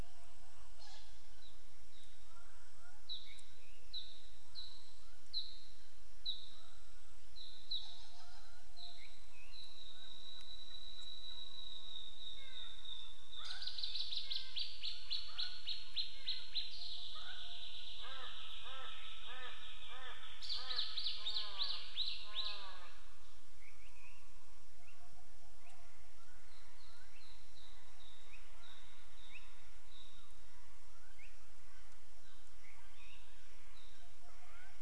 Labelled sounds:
Black-tailed Treecreeper (Climacteris melanurus)
- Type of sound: song
- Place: TFM02, Kakadu, West Arnhem Shire, Northern Territory, Australia
- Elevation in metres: 40
- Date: 2018-05-08 6:50